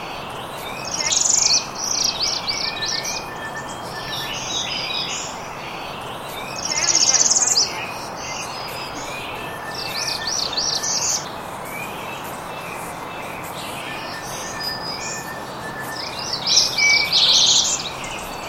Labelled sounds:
Northern Parula (Setophaga americana)
- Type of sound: song
- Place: Sharp's Ridge Memorial Park, Knoxville, Tennessee, United States
- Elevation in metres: 400
- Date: 2014-05-03 10:00